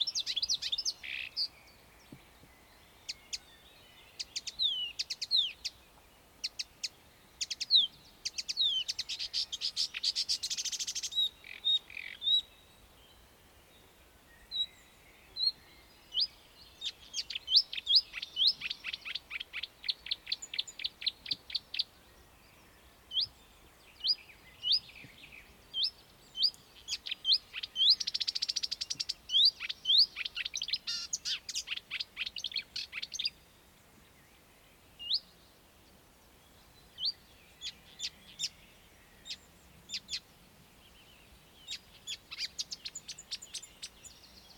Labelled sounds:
Marsh Warbler (Acrocephalus palustris)
- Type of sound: song